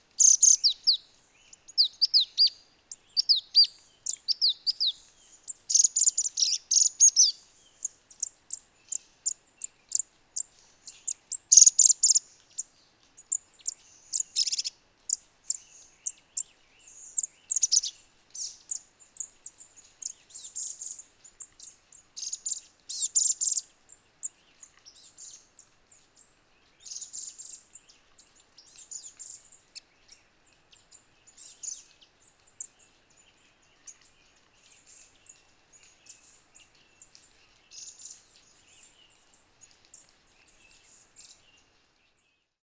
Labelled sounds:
Grey Crested Tit (Lophophanes dichrous)